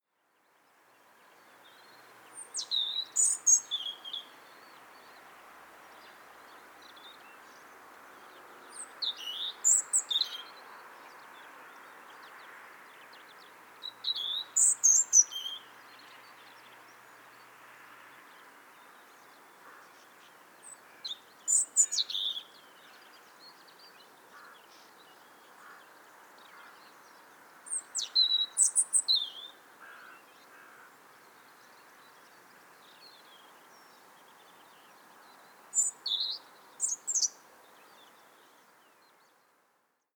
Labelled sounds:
European Robin (Erithacus rubecula)
- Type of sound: song
- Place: La Mourgatte, Montélimar, Drôme, Rhône-Alpes, France
- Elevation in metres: 70
- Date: 2020-11-07 09:30